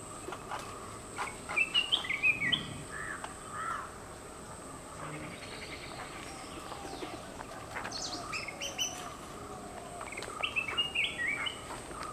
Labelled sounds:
Flame-throated Bulbul (Rubigula gularis)
- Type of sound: call